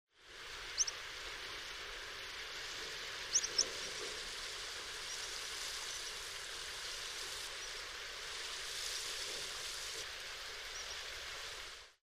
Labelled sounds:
Rock Pratincole (Glareola nuchalis)